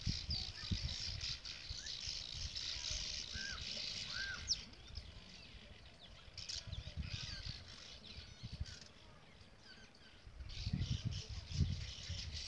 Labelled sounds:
Streak-throated Swallow (Petrochelidon fluvicola)